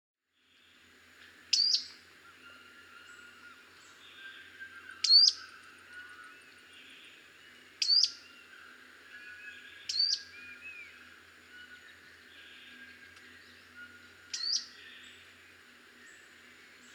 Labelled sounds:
Black-throated Antbird (Myrmophylax atrothorax)
- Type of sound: call
- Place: Zanderij, Airport area, Suriname
- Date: 2014-03-14